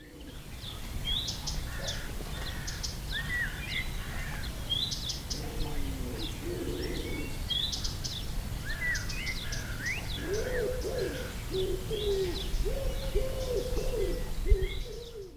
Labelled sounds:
Common Redstart (Phoenicurus phoenicurus)
- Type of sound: alarm call, call
- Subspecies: phoenicurus
- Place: Satigny, Genève, Switzerland
- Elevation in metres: 480
- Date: 2013-06-02 05:30
- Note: Ad. male alarming - probably young nearby